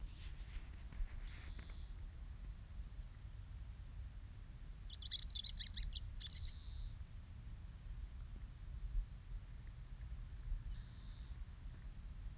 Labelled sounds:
Rufous-crowned Sparrow (Aimophila ruficeps)
- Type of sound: song
- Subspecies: ruficeps
- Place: California (near Fairfax), Marin County, California, United States
- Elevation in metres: 360
- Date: 2017-04-21 19:16
- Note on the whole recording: Bird was seen off Pine Ridge Fire Rd. Bird was singing near or at the top of coyote brush mixed in with tamalpais manzanita and chamise. Bird had rusty crown, gray supercilium, dark malar stripe, distinct eye ring, and buffy underparts. A send RCSP can be heard calling in the background near the end of the recording